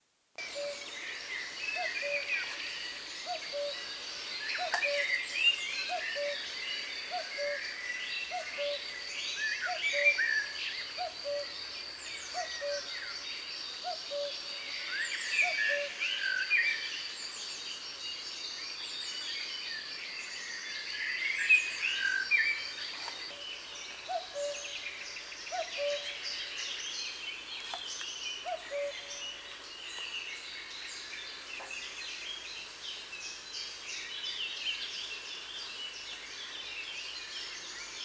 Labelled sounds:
Common Cuckoo (Cuculus canorus)
- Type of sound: song
- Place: Moirans (Isere), France
- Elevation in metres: 190
- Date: 2002-05-26 11:00